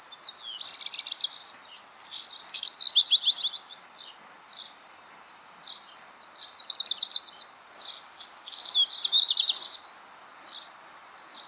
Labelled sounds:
Black Redstart (Phoenicurus ochruros)
- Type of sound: song
- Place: Colina do Sagrado Coração de Jesus, São Vicente (near Braga), Braga, Braga, Portugal
- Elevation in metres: 240
- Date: 2024-03-06 10:34